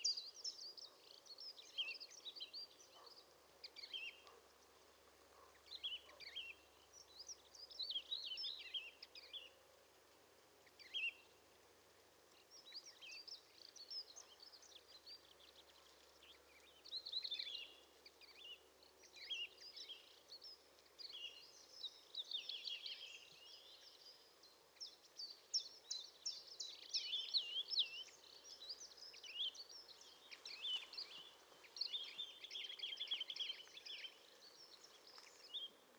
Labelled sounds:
Woodlark (Lullula arborea)